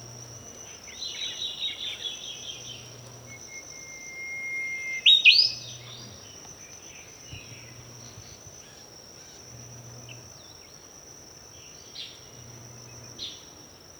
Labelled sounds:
Brown-flanked Bush Warbler (Horornis fortipes)
- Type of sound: song